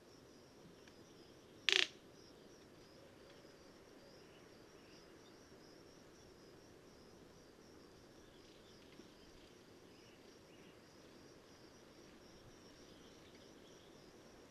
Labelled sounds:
Greater Roadrunner (Geococcyx californianus)